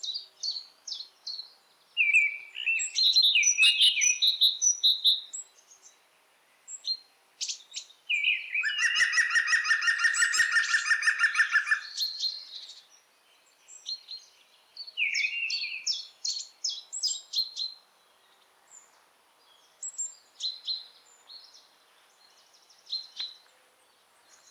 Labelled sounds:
Mistle Thrush (Turdus viscivorus)
- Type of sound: song